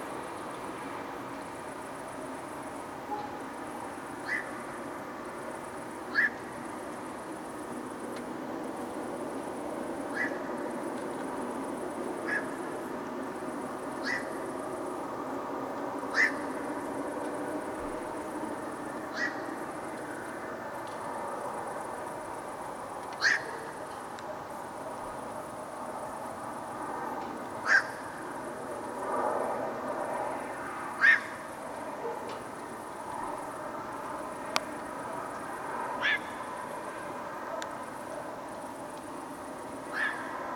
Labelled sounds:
Black-crowned Night Heron (Nycticorax nycticorax)
- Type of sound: nocturnal flight call